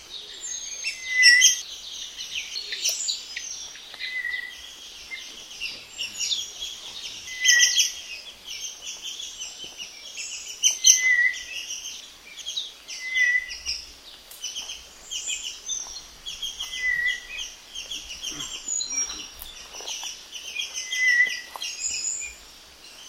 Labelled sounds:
Wallacean Whistler (Pachycephala arctitorquis)
- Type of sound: call
- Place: Damar Island, Southwest Maluku, Indonesia
- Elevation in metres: 320
- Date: 2014-10-16 14:30